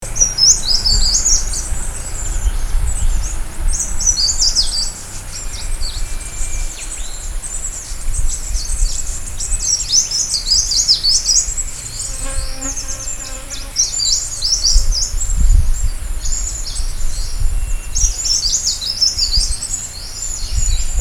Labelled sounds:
Kloss's Leaf Warbler (Phylloscopus ogilviegranti)
- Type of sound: song
- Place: Dongzhai - Linsghan Temple Road, China
- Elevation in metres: 300
- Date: 2014-06-17 09:00
- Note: It has been suggested that this is Kloss's (although this would be a substantial range expansion based on eBird - 300+ miles). Another expert who heard this was not sure what it was